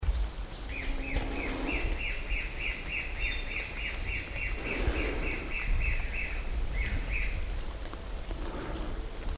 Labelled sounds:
White-collared Foliage-gleaner (Anabazenops fuscus)
- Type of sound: call
- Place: Parque Nacional Itatiaia (Hotel Simon), Rio de Janeiro, Brazil
- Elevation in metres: 1080
- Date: 2004-02-23